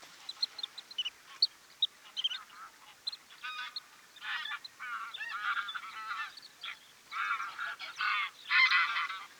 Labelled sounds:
Lesser Sand Plover (Charadrius mongolus)
- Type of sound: flight call
- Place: Zavkhan, Uvs, Mongolia
- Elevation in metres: 1100
- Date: 2022-09-06 07:30
- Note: Should be quite rare there, but visual criteria fitting Lesser Sand Plover better than Greater Sand Plover